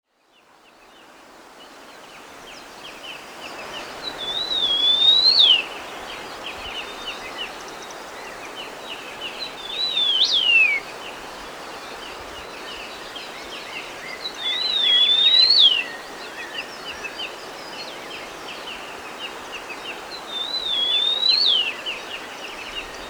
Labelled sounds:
Sunda Bush Warbler (Horornis vulcanius)
- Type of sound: song
- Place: Mount Kinabalu, Sabah, Borneo, Malaysia
- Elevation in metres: 1700